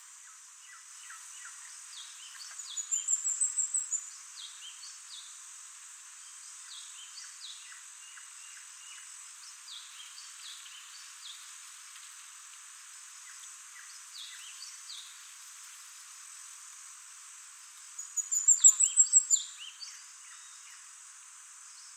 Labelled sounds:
Blood-breasted Flowerpecker (Dicaeum sanguinolentum)
- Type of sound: song
- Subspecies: wilhelminae
- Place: KM51 Forest Patches, 8km East of Lewa, Indonesia
- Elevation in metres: 650
- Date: 2017-06-07 09:00